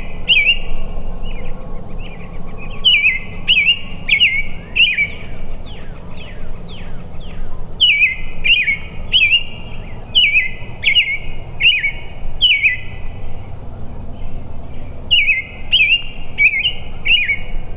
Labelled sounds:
American Robin (Turdus migratorius)
- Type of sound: song